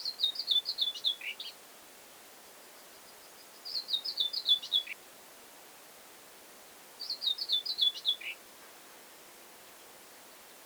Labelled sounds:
Common Whitethroat (Curruca communis)
- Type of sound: song